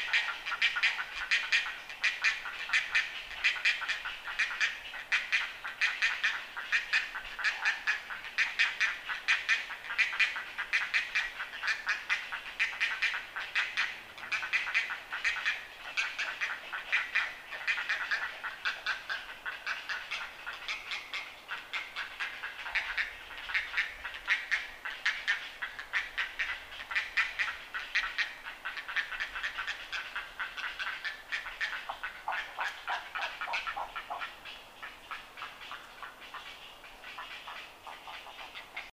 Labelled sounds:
Great Blue Heron (Ardea herodias)
- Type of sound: begging call